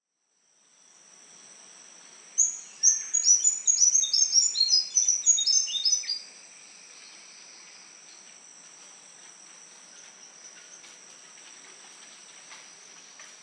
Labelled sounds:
Rufous Fantail (Rhipidura rufifrons)
- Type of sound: song
- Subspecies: intermedia
- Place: Tully Falls National Park, Queensland, Australia
- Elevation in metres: 900
- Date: 2017-01-24 07:30